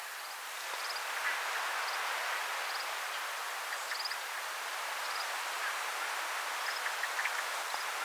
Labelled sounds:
European Serin (Serinus serinus)
- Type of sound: call
- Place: Gedser, Kroghage, Denmark
- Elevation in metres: 2
- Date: 2017-11-04 09:46
- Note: Call of bird on migration - very typical. Filtering option 'high pass' used in Audacity. In addition, a volume increase applied. Some shortening of intervals made